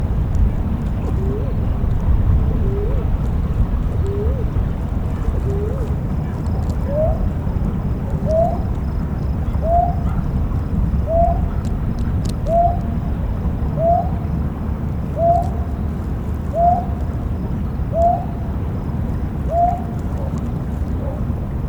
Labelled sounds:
Greater Painted-snipe (Rostratula benghalensis)
- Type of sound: song
- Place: Yutian Village, Yuanli Township, Miaoli County, Taiwan
- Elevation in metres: 110
- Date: 2018-03-22 19:17
- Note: Adult female singing in the paddy field. Around 10m away. Tascam DR100 MKIII + Rode NTG3